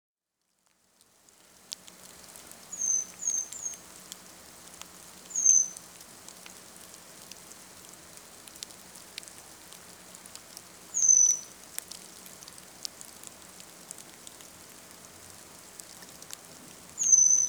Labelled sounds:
Blue Whistling Thrush (Myophonus caeruleus)
- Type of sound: call
- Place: Shenxianju Villa, Zhejiang, China
- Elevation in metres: 340
- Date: 2024-01-22 06:32
- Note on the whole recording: light snow